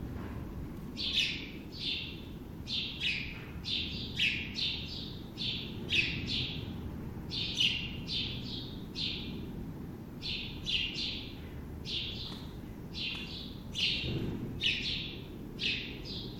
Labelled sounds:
House Sparrow (Passer domesticus)
- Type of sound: call, subsong
- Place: Region Hannover (near Uetze), Niedersachsen, Germany
- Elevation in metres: 50
- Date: 2021-05-03 21:00
- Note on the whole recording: Olympus LS-P2 - recording not modified. Recorded during NocMig session at a barn, just below the roof searching for barn owl. Location: At the edge of Uetze/ village